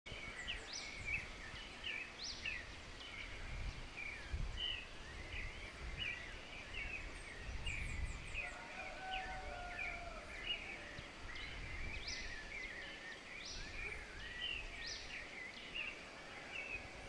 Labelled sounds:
Red Pileated Finch (Coryphospingus cucullatus)
- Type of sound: subsong
- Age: adult
- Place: Foz do Iguaçu, Foz do Iguaçu, Paraná, Brazil
- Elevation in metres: 180
- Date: 2020-10-05 05:49